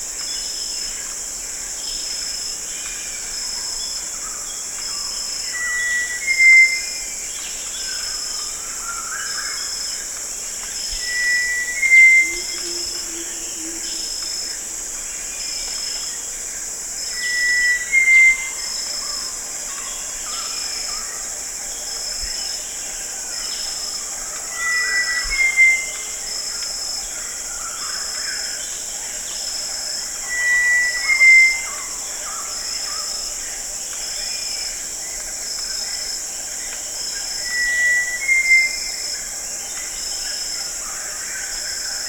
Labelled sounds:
Bornean Wren-Babbler (Ptilocichla leucogrammica)
- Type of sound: song